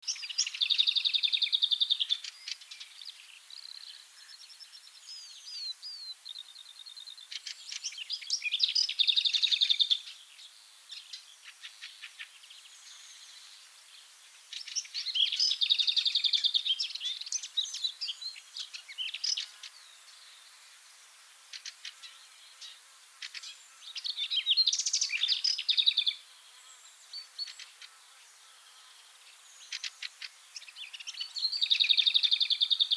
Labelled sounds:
Lesser Whitethroat (Curruca curruca)
- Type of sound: song
- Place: gardens behind Kapellenstraße, Hagenheim/Hofstetten, Landsberg am Lech Oberbayern, Bayern, Germany
- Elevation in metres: 700
- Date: 2018-06-10 08:25